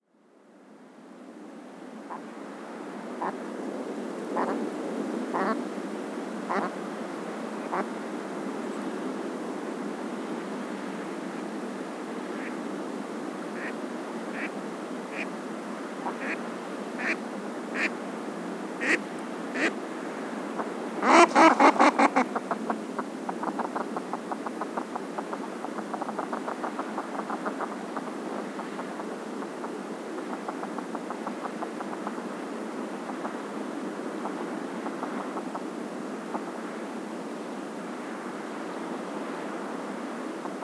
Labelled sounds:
Crested Duck (Lophonetta specularioides)
- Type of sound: call
- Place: Parque Provincial Aconcagua - Oriente de la Entrada, Argentina
- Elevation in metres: 2900
- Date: 2019-12-27 06:30
- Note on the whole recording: The ducks were observed in the same site in the morning